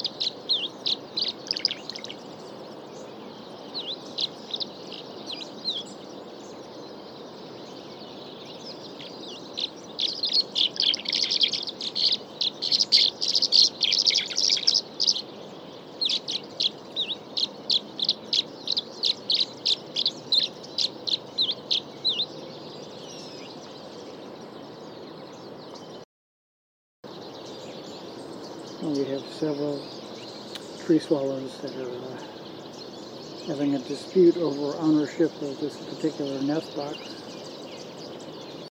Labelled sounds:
Tree Swallow (Tachycineta bicolor)